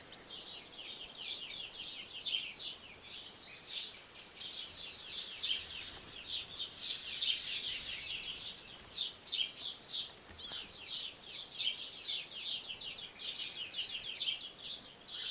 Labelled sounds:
House Sparrow (Passer domesticus)